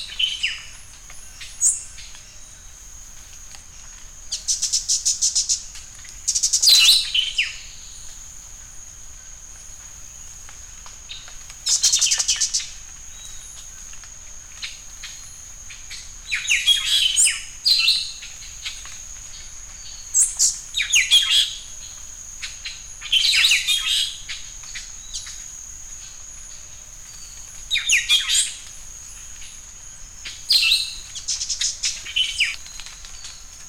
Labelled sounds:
Velvet-fronted Grackle (Lampropsar tanagrinus)